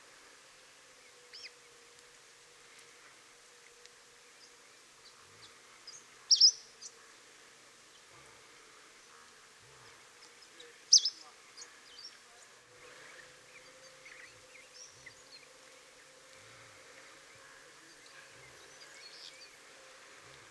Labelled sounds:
Red-throated Thrush (Turdus ruficollis)
- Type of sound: call
- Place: Ikh-Uul, Zavkhan, Mongolia
- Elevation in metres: 2200
- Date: 2022-09-07 17:00